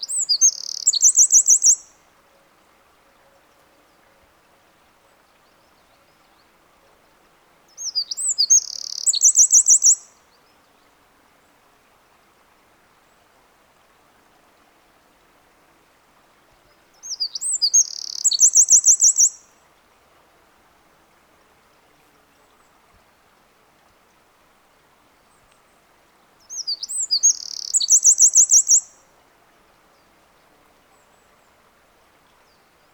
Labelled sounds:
Eurasian Wren (Troglodytes troglodytes)
- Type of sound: song